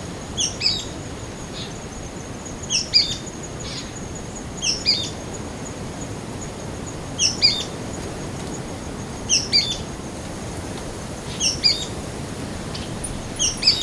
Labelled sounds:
Sooty-fronted Spinetail (Synallaxis frontalis)
- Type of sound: song